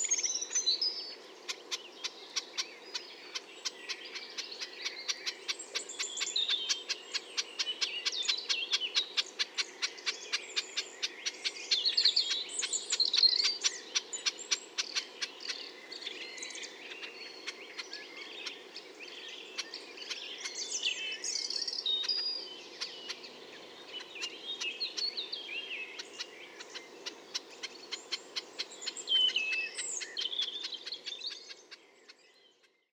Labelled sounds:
Garden Warbler (Sylvia borin)
- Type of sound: alarm call